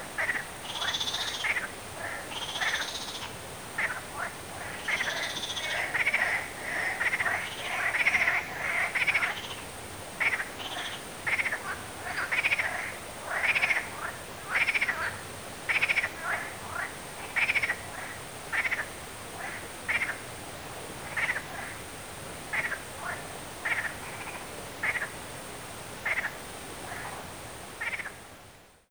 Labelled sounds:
Levante water frog (Pelophylax bedriagae)